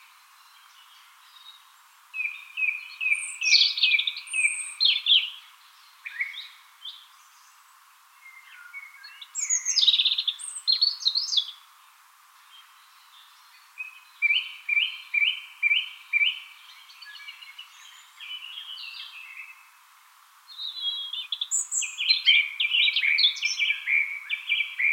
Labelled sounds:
Song Thrush (Turdus philomelos)
- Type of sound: song